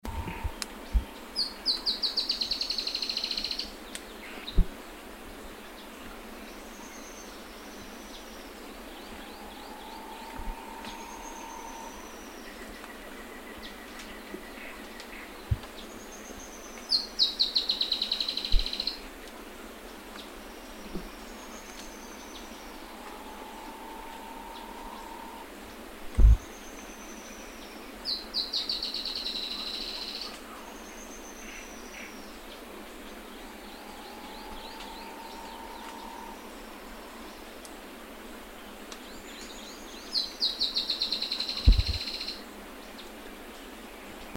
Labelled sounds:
Dusky-tailed Antbird (Drymophila malura)
- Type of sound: song
- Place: Serra do Mar State Park. Curucutú, Brazil
- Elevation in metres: 800
- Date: 2010-10-12 06:30